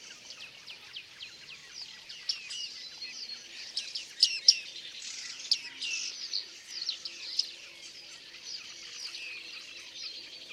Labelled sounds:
Bearded Reedling (Panurus biarmicus)
- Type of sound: call